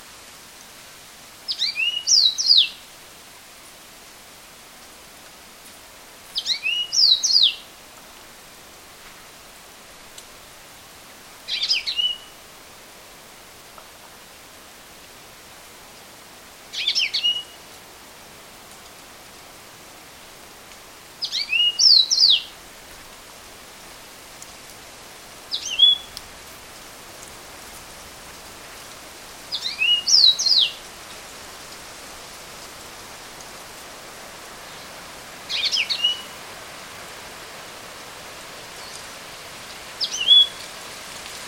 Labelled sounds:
Yellow-fronted Canary (Crithagra mozambica)
- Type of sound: song
- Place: Mauna Loa rd above Kipuka Ki, Hawaii (Big island), United States
- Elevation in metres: 1700
- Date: 2017-08-12 11:39